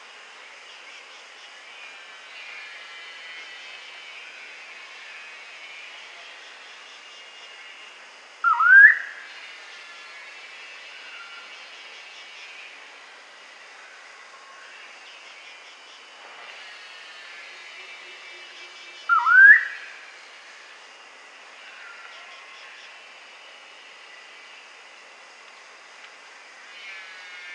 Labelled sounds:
Blue-naped Pitta (Hydrornis nipalensis)
- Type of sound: song